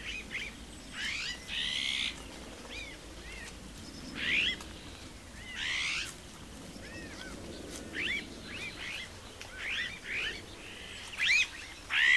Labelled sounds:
Iberian Magpie (Cyanopica cooki)
- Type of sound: call